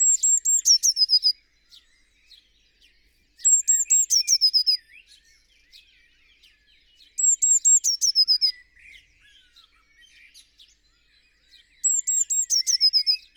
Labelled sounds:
Eurasian Blue Tit (Cyanistes caeruleus)